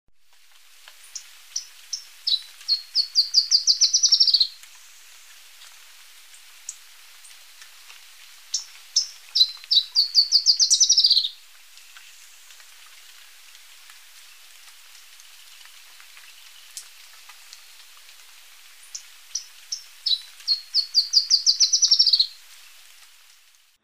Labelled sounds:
Black-crested Warbler (Myiothlypis nigrocristata)
- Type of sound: song
- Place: Pichincha: Tandayapa ridge 3 km SSW Tandayapa, Ecuador
- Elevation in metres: 2300